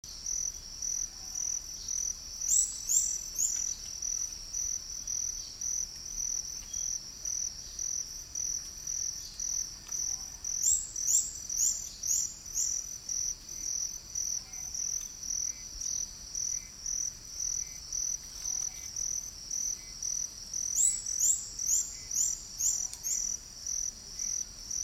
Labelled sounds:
Bar-breasted Piculet (Picumnus aurifrons)
- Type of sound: song
- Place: Centro de Investigación y Conservación de Río Los Amigos (CICRA), Peru
- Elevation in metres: 260
- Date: 2018-08-08 08:00